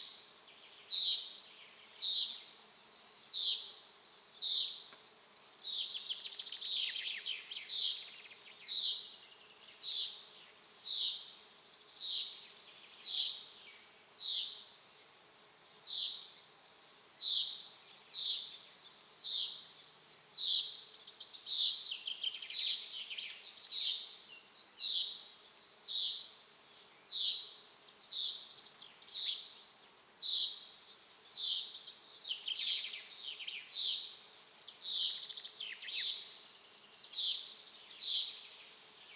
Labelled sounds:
Common Chaffinch (Fringilla coelebs)
- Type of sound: call